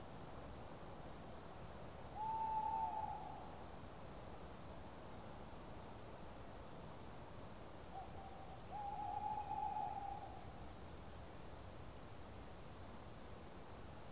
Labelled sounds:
Tawny Owl (Strix aluco)
- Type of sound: song
- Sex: male
- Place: Pürgg Bahnhof (near Unterburg), Liezen, Steiermark, Austria
- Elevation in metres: 800
- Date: 2023-04-11 00:00
- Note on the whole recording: A strong echo can be heard because of a 100m high rock face